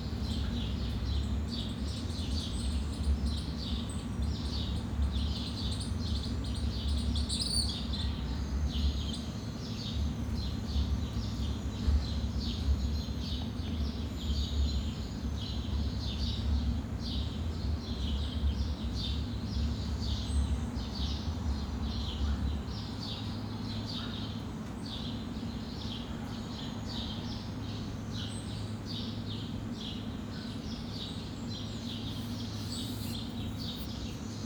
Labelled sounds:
Grey Kingbird (Tyrannus dominicensis)